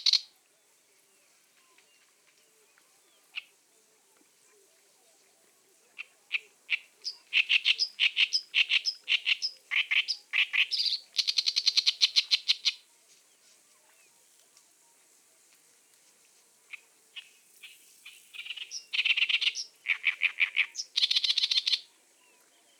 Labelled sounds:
Oriental Reed Warbler (Acrocephalus orientalis)
- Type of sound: song